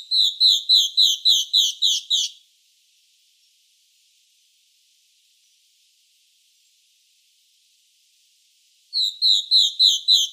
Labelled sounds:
Star-throated Antwren (Rhopias gularis)
- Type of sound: song